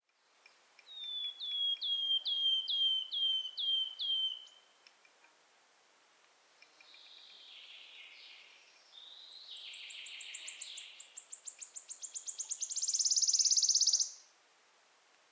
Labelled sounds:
Wood Warbler (Phylloscopus sibilatrix)
- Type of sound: song
- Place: Noteć Forest, Greater Poland Voivodeship, Poland
- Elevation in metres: 70
- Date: 2022-06-15 14:40